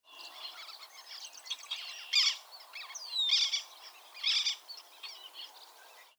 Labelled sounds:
Black Tern (Chlidonias niger)
- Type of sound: flight call
- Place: Baie-du-Febvre, Nicolet-Yamaska, Québec, Canada
- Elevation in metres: 10
- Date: 2015-07-04 06:50